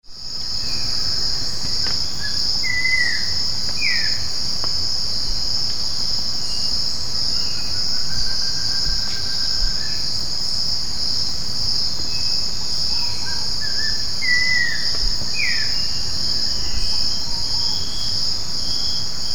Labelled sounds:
Rufous Mourner (Rhytipterna holerythra)
- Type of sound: dawn song
- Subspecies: rosenbergi
- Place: Esmeraldas: Tesoro Escondido 270 m, Ecuador
- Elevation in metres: 270
- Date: 2023-03-10 06:49